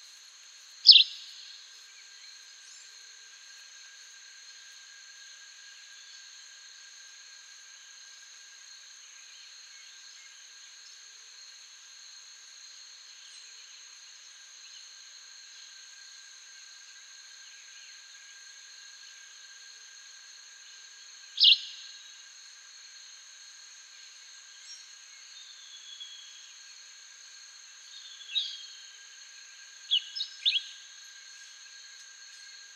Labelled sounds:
Yellow-green Vireo (Vireo flavoviridis)
- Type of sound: song